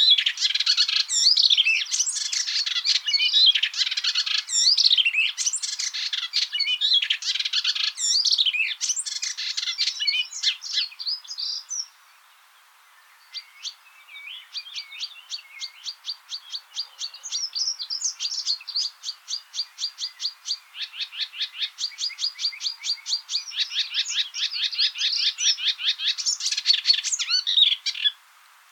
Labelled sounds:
Melodious Warbler (Hippolais polyglotta)
- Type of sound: song